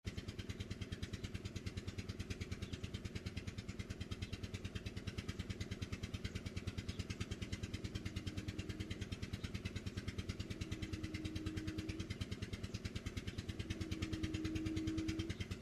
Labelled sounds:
Common Buttonquail (Turnix sylvaticus)
- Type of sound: song
- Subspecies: sylvaticus
- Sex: female
- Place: sidi moussa-oualidia, el jadida, marruecos, Morocco
- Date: 2017-06-21